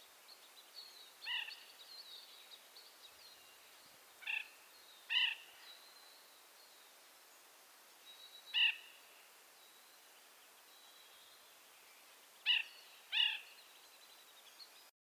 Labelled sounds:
White-breasted Nuthatch (Sitta carolinensis)
- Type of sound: call